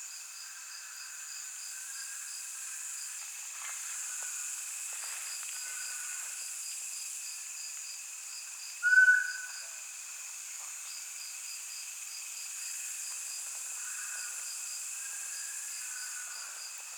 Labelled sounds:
Sulawesi Scops Owl (Otus manadensis)
- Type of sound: call